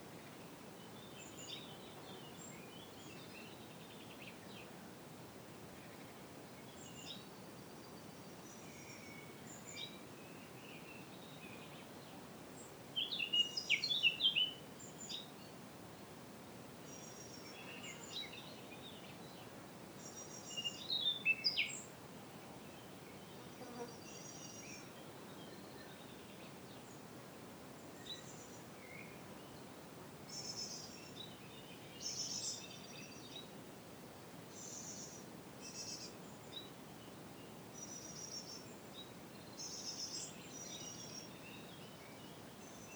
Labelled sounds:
Great Tit (Parus major)
- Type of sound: begging call